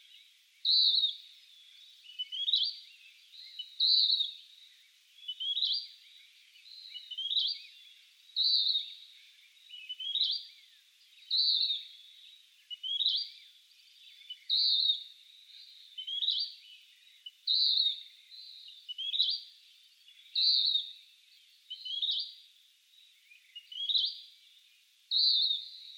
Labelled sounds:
Western Wood Pewee (Contopus sordidulus)
- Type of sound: dawn song